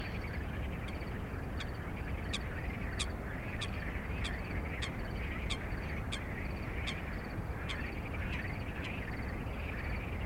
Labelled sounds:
Eurasian Coot (Fulica atra)
- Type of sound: call
- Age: adult
- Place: Arrondissement de Quimper (near Plovan), Finistere, Brittany, France
- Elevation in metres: 0
- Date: 2022-05-19 23:29